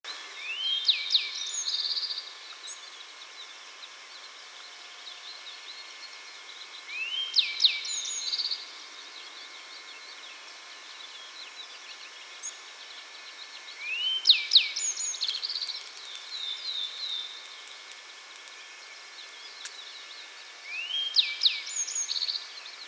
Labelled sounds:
Yellow-browed Bunting (Emberiza chrysophrys)
- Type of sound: song
- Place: Road to Teplie Ozera, Irkutsk Oblast, Russian Federation
- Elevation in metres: 480
- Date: 2019-06-21 05:00